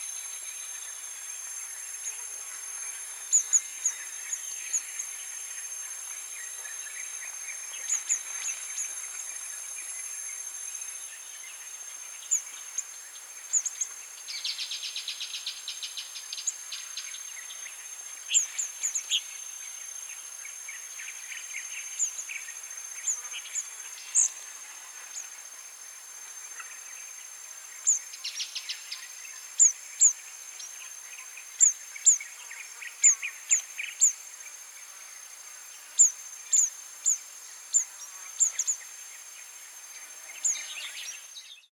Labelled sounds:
Black-crowned Waxbill (Estrilda nonnula)
- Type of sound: call